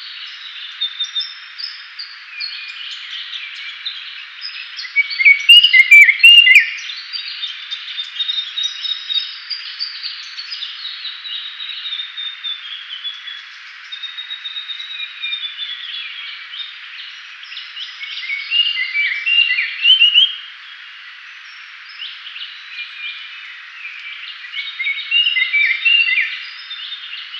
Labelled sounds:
Dapple-throat (Arcanator orostruthus)
- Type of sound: song